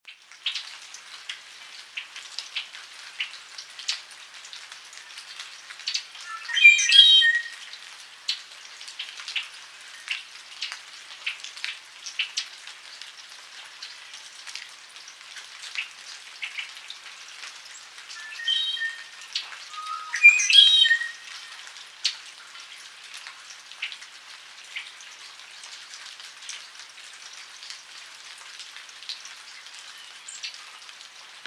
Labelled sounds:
Red-winged Blackbird (Agelaius phoeniceus)
- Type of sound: call, song
- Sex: male
- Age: adult
- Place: William Finley NWR Headquarters, Benton County, Oregon, United States
- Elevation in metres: 100
- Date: 2019-02-24 11:50